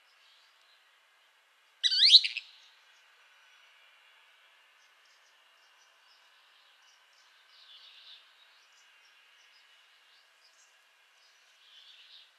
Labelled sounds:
Thick-billed Kingbird (Tyrannus crassirostris)
- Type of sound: call